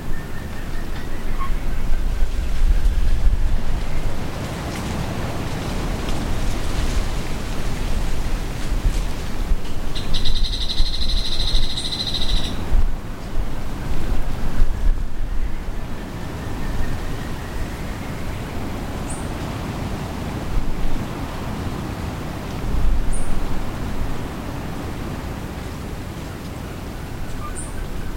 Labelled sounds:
Blood-colored Woodpecker (Veniliornis sanguineus)
- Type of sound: song